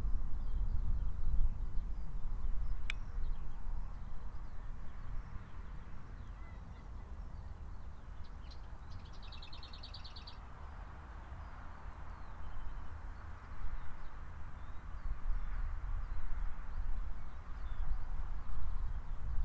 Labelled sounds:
Lesser Whitethroat (Curruca curruca)
- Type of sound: song